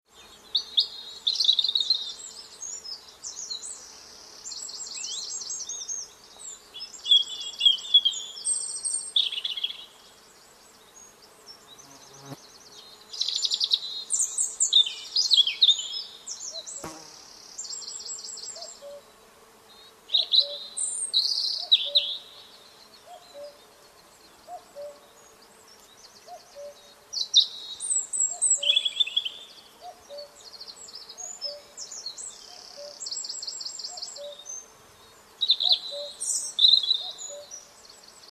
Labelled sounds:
European Robin (Erithacus rubecula)
- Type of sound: song
- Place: Sendim, Montalegre, Vila Real, Portugal
- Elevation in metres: 1100
- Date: 2019-06-16 13:09